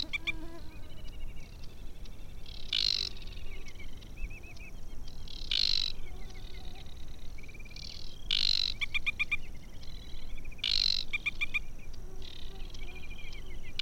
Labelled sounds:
Aquatic Warbler (Acrocephalus paludicola)
- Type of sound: song